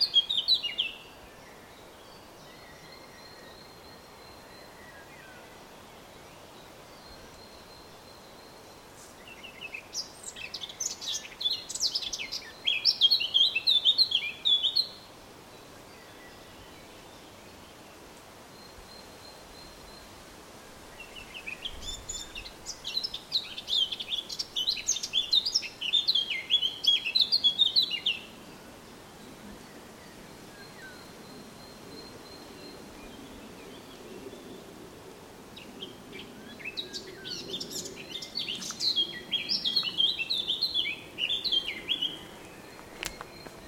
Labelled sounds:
Eurasian Blackcap (Sylvia atricapilla)